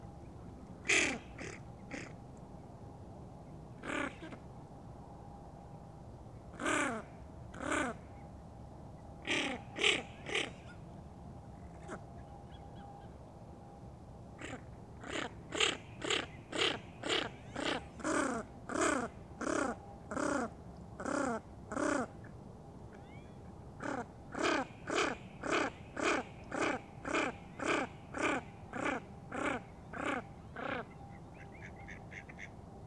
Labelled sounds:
Common Pochard (Aythya ferina)
- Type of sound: Nocturnal calls
- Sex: female
- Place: Arrondissement de Montbard (near Époisses), Côte-d'Or, Bourgogne-Franche-Comté, France
- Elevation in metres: 240
- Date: 2022-03-20 02:02